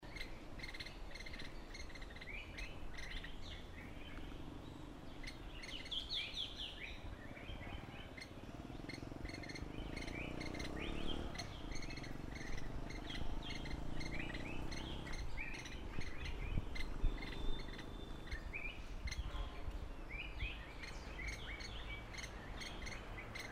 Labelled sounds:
Palani Laughingthrush (Montecincla fairbanki)
- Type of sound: call
- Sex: female, male
- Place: Kodaikanal, Dindigul, Tamil Nadu, India
- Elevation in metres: 2100
- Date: 2017-07-28 09:30